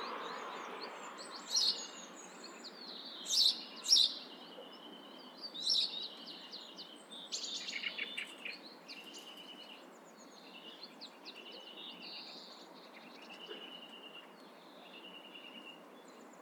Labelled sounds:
House Sparrow (Passer domesticus)
- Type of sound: call